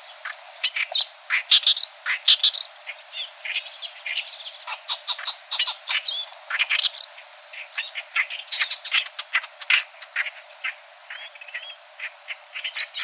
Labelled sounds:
Clamorous Reed Warbler (Acrocephalus stentoreus)
- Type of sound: song